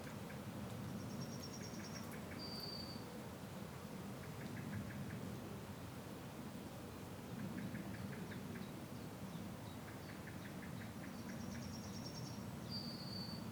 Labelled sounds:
Yellowhammer (Emberiza citrinella)